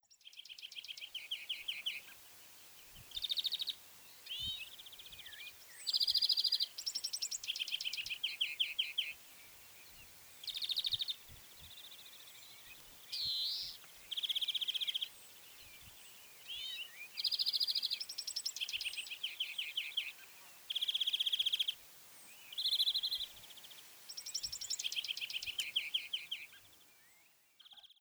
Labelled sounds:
European Greenfinch (Chloris chloris)
- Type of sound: song
- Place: San Giacomo, TE, Italy
- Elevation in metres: 1100
- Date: 2018-04-27 17:00